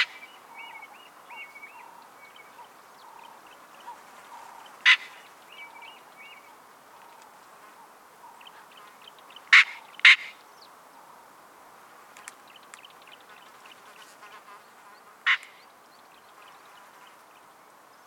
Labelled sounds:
Southern Black Korhaan (Afrotis afra)